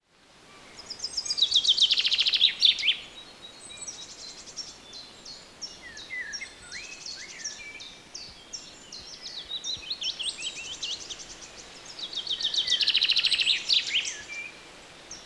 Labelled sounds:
Common Chaffinch (Fringilla coelebs)
- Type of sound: song
- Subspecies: coelebs
- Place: Marnaves, Tarn, Occitanie, France
- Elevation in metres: 460
- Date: 2017-04-16 13:15